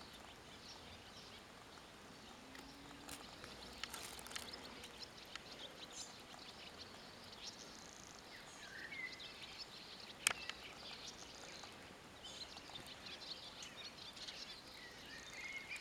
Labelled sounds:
Barn Swallow (Hirundo rustica)
- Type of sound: song